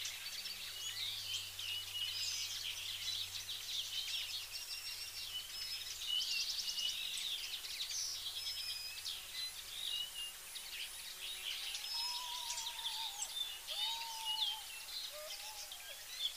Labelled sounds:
Common Linnet (Linaria cannabina)